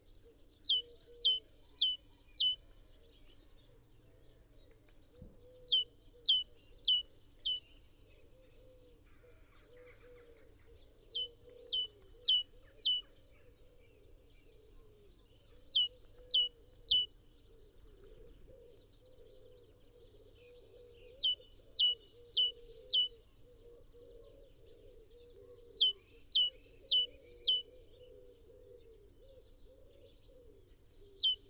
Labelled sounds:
Great Tit (Parus major)
- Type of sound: song